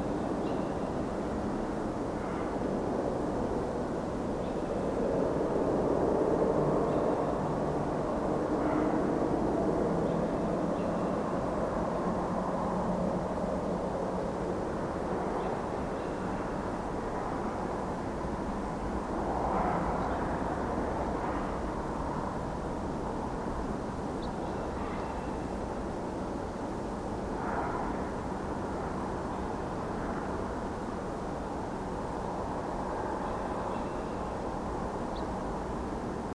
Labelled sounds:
Ortolan Bunting (Emberiza hortulana)
- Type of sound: nocturnal flight call